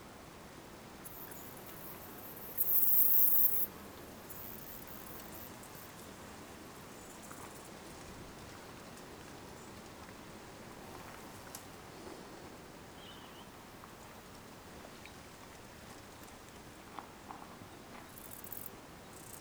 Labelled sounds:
Apennine Saddle Bush-cricket (Ephippiger perforatus)
- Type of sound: calling song